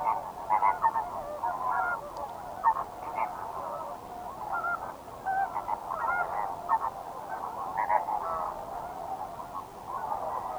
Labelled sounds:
Greater Flamingo (Phoenicopterus roseus)
- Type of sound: call